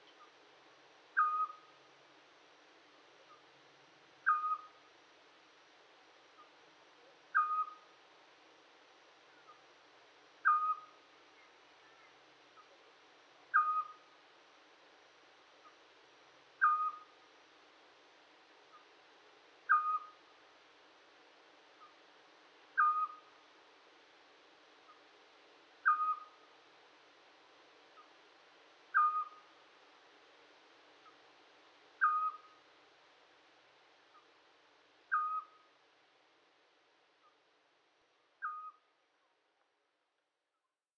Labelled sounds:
Eurasian Scops Owl (Otus scops)
- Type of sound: song